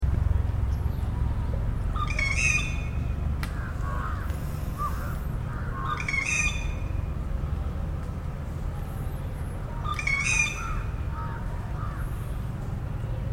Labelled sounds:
Rufous Treepie (Dendrocitta vagabunda)
- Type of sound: call
- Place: Dehradun, Dehradun, Uttarakhand, India
- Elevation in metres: 600
- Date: 2013-03-05 06:00